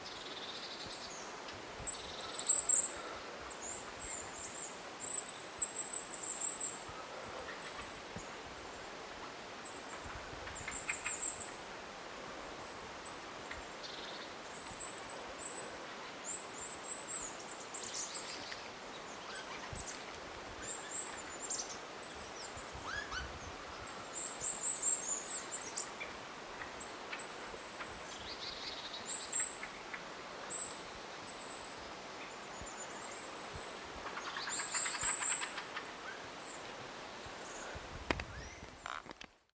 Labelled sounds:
Goldcrest (Regulus regulus)
- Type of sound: alarm call